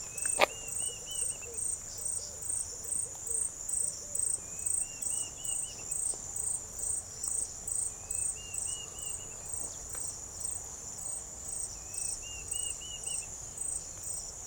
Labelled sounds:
Diederik Cuckoo (Chrysococcyx caprius)
- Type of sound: song
- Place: Atewa Farmbush, Sagyimase, Ghana
- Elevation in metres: 500
- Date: 2021-10-28 16:00